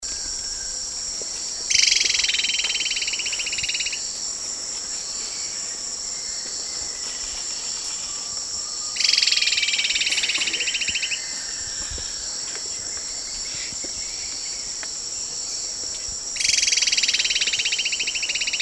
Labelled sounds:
Banded Antbird (Dichrozona cincta)
- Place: Cocha Otorongo_Manu NP, Peru
- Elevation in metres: 330
- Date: 2008-09-07 09:00
- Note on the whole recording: alarm call after playback